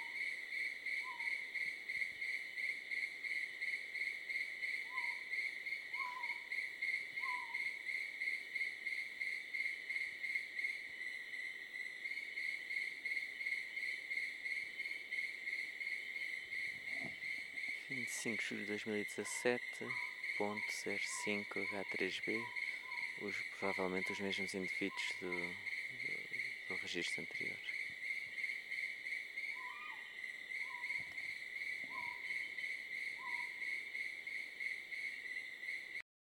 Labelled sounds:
Sao Tome Scops Owl (Otus hartlaubi)